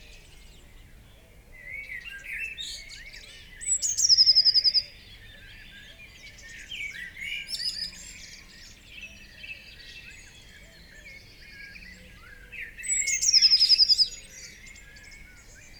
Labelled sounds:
Eurasian Blue Tit (Cyanistes caeruleus)
- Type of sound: call